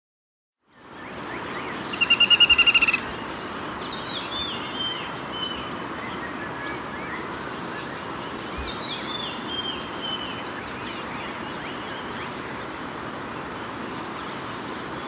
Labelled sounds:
Rufous Woodpecker (Micropternus brachyurus)
- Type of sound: song
- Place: Wangdinong camp, north of Zhemgang, Trongsa, Bhutan
- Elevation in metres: 1000
- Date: 1994-05-06 08:00